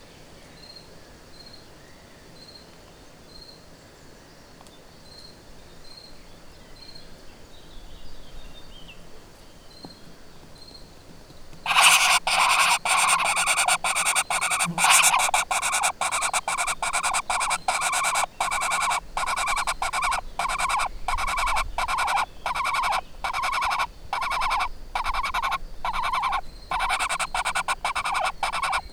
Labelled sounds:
Middle Spotted Woodpecker (Dendrocoptes medius)
- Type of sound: call
- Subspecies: medius
- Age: nestling
- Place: Kosd, Vác District, Pest County, Hungary
- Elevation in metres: 300
- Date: 2014-05-19 09:00
- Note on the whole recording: Not modified. No exact coordinates, on the Naszály Hill north of Kosd. I tapped on the tree to make the nestlings call, while placing the mic near the nesthole. Same nesthole where I recorded the adult on XC861784